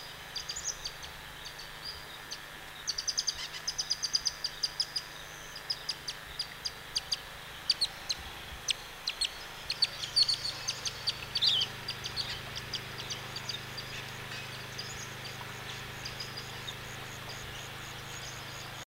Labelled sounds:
Malagasy Kingfisher (Corythornis vintsioides)